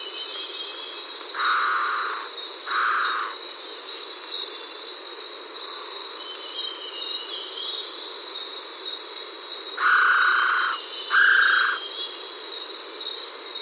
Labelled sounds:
Javan Frogmouth (Batrachostomus javensis)
- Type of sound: call
- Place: Cikaniki Research Station, Gunung Halimun Salak NP, Nanggung, Bogor, Jawa Barat, Indonesia
- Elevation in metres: 1100
- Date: 2019-06-30 20:00